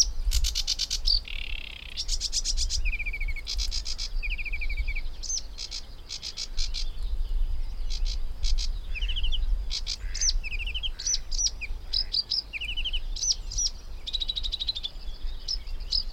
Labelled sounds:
Sedge Warbler (Acrocephalus schoenobaenus)
- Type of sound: song